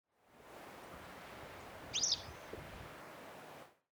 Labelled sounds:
Western Yellow Wagtail (Motacilla flava)
- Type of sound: call
- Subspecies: iberiae
- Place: Gleb Jdiane, Western Sahara, Morocco
- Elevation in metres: 65
- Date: 2014-03-04 11:00